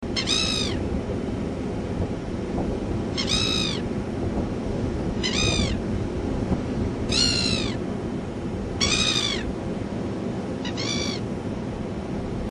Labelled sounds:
Brown-hooded Gull (Chroicocephalus maculipennis)
- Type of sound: alarm call
- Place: Playa Hermosa, Uruguay
- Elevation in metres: 00
- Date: 2007-05-27 16:10